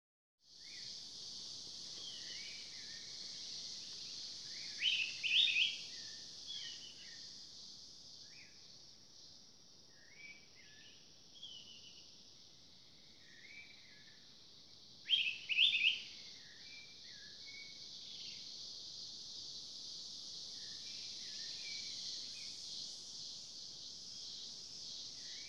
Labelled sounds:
Araripe Manakin (Antilophia bokermanni)
- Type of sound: song
- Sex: male
- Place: Bica do Podre/Santa Rita, Barbalha, Ceará, Brazil
- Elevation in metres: 800
- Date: 2018-12-05 12:30